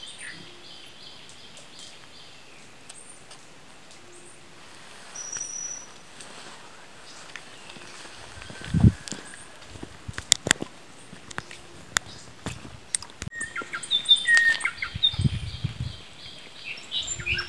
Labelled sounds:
Sepia-brown Wren (Cinnycerthia olivascens)